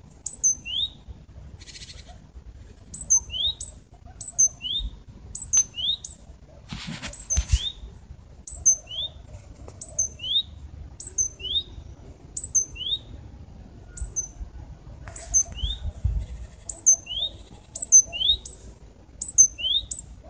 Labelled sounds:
Great Tit (Parus major)
- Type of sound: alarm call